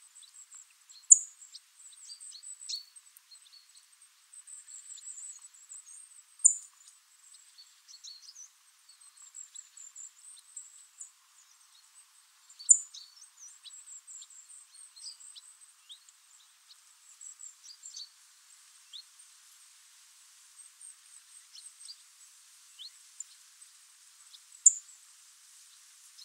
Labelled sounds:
Song Thrush (Turdus philomelos)
- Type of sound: call